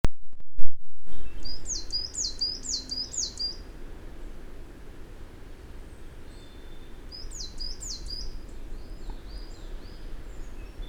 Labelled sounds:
Coal Tit (Periparus ater)
- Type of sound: song
- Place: Dervaig, Argyll and Bute, Scotland, United Kingdom
- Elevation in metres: 0
- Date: 2013-04-18 13:51
- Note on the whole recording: Coal tit song ... not filtered ... parabolic ... windy